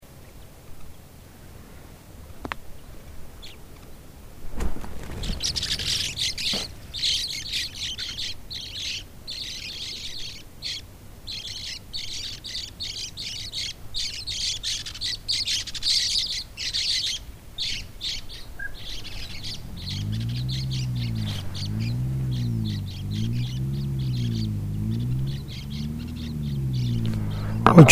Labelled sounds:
Mountain Parakeet (Psilopsiagon aurifrons)
- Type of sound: song
- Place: Abra Pampa, Cochinoca, Jujuy Province, Argentina
- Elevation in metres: 3500
- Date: 2013-01-19 12:00